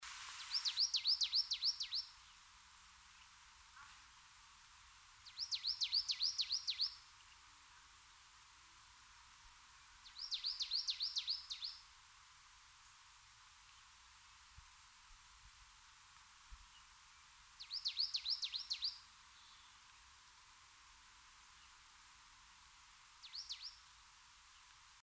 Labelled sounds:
Marsh Tit (Poecile palustris)
- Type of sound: song
- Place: Mammendorf See, Oberbayern, Bayern, Germany
- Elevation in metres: 550
- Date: 2018-01-24 11:00